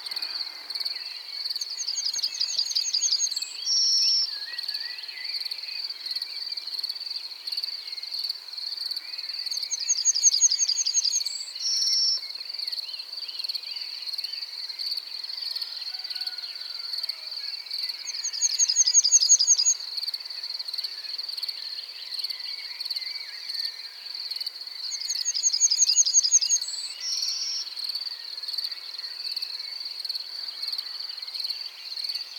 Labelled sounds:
Yellowhammer (Emberiza citrinella)
- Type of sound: song